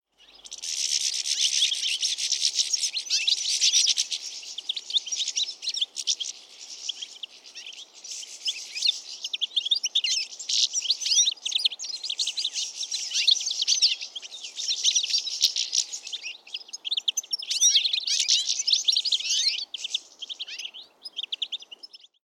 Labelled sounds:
European Goldfinch (Carduelis carduelis)
- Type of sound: call
- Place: Umeå stad, Västerbottens län, Sweden
- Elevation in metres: 10
- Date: 2021-01-07 13:30
- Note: Intense interactions at feeding site